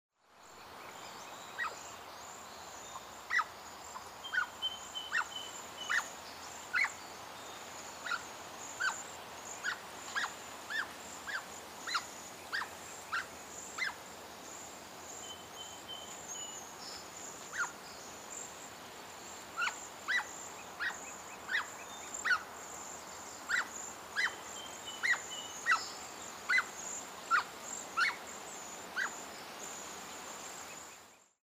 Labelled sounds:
Black-throated Magpie-Jay (Calocitta colliei)
- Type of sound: call
- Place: Bird and Butterfly Garden, Tijuana River Valley Regional Park, San Diego Co, California, United States
- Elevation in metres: 10
- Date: 2015-04-25 16:07
- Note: a pair perched high in tree A feral population have bred in the area for a number of years. They're likely from escaped pets from just across the boarder in Tijuana, Mexico